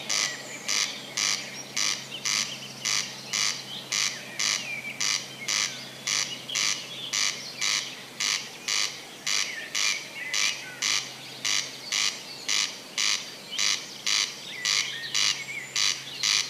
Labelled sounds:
Corn Crake (Crex crex)
- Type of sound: song
- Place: Galtström, Sundsvall, Västernorrlands län, Sweden
- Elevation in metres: 20
- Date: 2015-06-21 02:15